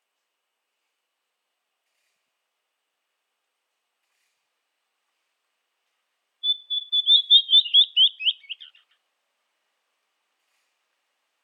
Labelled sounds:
Southern Chestnut-tailed Antbird (Sciaphylax hemimelaena)